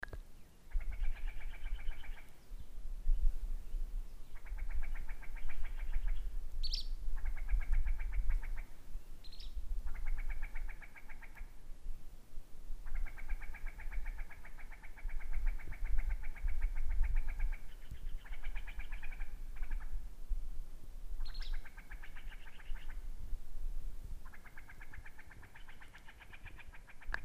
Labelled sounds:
Elegant Trogon (Trogon elegans)
- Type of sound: alarm call
- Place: Sawmill Canyon (Huachuca Mountains), Cochise County, Arizona, United States
- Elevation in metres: 1900
- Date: 2017-04-07 08:00